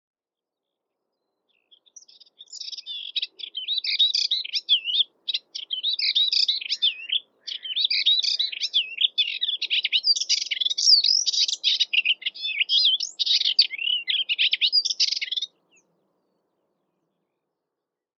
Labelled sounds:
Melodious Warbler (Hippolais polyglotta)
- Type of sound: song
- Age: adult
- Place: Arrondissement des Sables-d'Olonne (near Notre-Dame-de-Monts), Vendée, Pays de la Loire, France
- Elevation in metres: 0
- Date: 2023-04-25 9:30